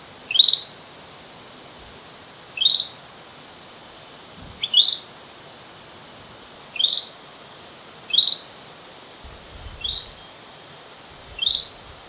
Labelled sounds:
Scaly-breasted Bulbul (Ixodia squamata)
- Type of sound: call
- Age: adult
- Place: Peninsular Malaysia (near Ipoh), Perak, Malaysia
- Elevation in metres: 100
- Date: 2020-08-13 09:30